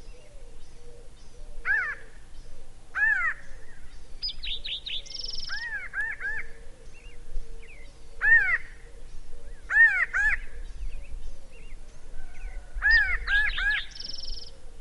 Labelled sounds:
Pinyon Jay (Gymnorhinus cyanocephalus)
- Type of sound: song